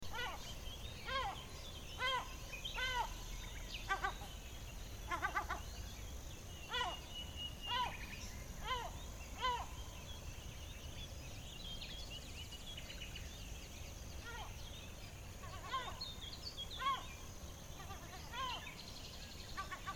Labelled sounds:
Yellow-legged Gull (Larus michahellis)
- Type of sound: call
- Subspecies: michahellis
- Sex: female, male
- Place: Marais de l'Etournel, Pougny, Ain, France
- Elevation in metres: 340
- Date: 2009-06-19 06:30
- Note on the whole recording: Pair at nesting site